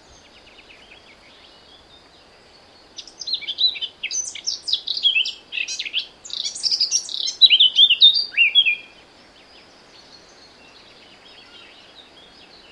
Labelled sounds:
Eurasian Blackcap (Sylvia atricapilla)
- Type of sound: song